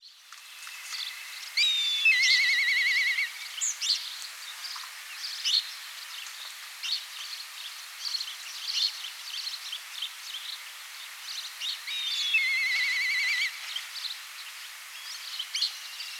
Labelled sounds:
Black Kite (Milvus migrans)
- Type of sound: call
- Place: 奇乾乡(Kiekian County), China
- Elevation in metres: 420
- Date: 2023-07-25 09:01
- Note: bird calling from a stump in a yard